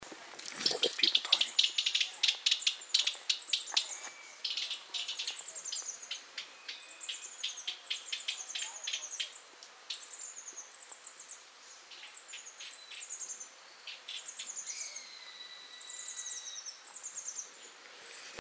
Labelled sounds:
House Wren (Troglodytes aedon)
- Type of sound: call
- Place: Madera Canyon, Santa Cruz Co., Arizona, United States
- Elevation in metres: 1500
- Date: 2014-08-25 10:00